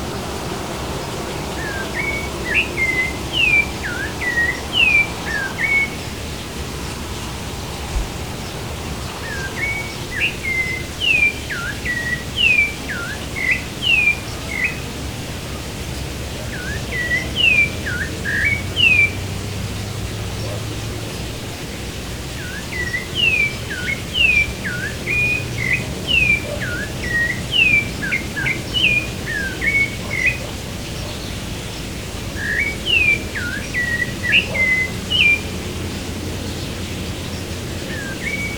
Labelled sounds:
Rufous-bellied Thrush (Turdus rufiventris)
- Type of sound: song